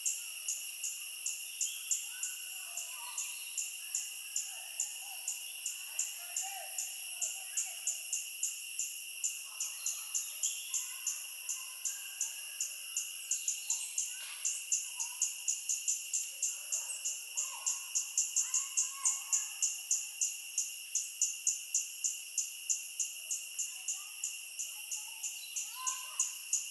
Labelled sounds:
Pale-billed Flowerpecker (Dicaeum erythrorhynchos)
- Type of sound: call